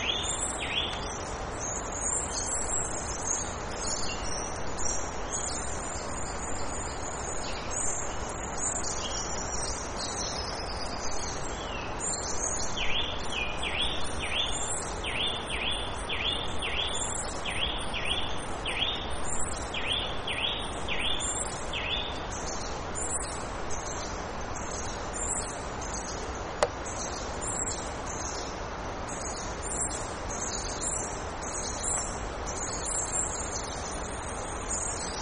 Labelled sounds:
Ochre-breasted Tanager (Chlorothraupis stolzmanni)